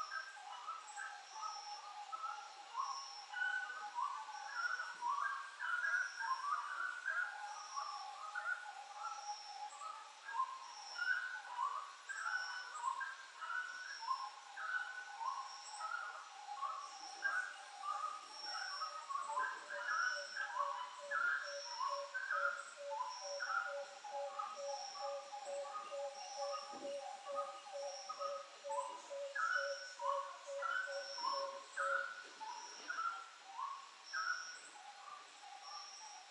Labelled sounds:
Grey-cowled Wood Rail (Aramides cajaneus)
- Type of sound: song